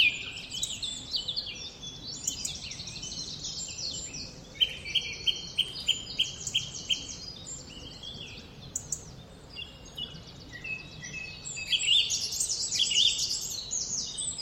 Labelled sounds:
Song Thrush (Turdus philomelos)
- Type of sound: song